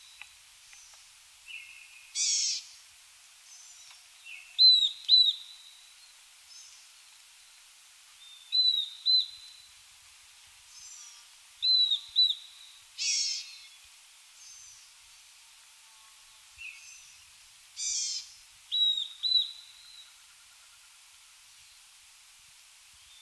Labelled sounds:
Tumbes Pewee (Contopus punensis)
- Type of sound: song